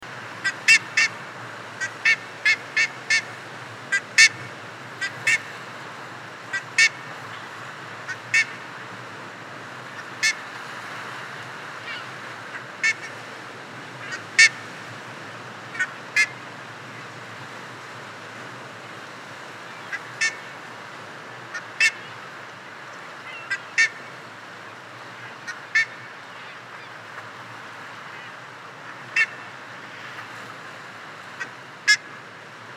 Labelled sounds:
Black-faced Ibis (Theristicus melanopis)
- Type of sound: call
- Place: Islotes de Puñihuil, X Region, Chile
- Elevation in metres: 0
- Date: 2010-02-05 10:00
- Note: calls from a bird on a nest on an offshore rock